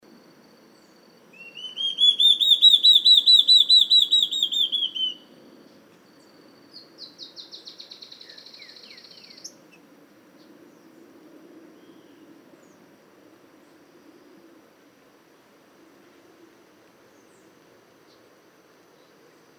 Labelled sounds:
Large-tailed Antshrike (Mackenziaena leachii)
- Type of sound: Song
- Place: Intervales State Park. Residential area, Brazil
- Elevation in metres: 830
- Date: 2004-04-05 12:06
- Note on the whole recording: Open area with low scrub. Not seen but almost certainly the local male